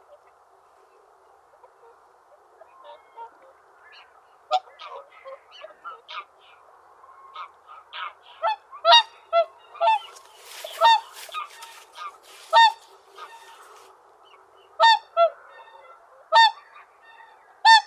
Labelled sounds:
Whooper Swan (Cygnus cygnus)
- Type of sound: call